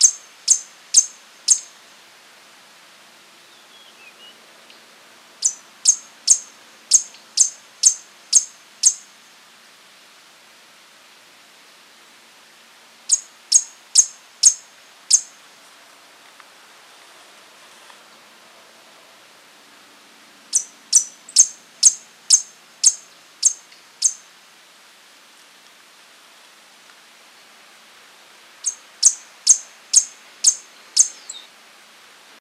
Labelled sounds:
Sparkling Violetear (Colibri coruscans)
- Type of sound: song